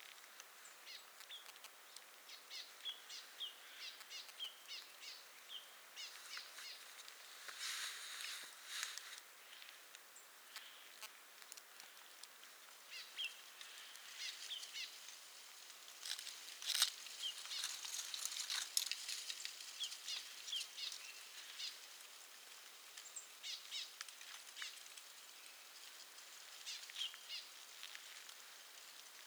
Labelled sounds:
Caspian Tit (Poecile hyrcanus)
- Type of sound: call
- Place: Mastail, Lerik, Ardabil Province, Azerbaijan
- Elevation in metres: 1200
- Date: 2021-12-06 11:00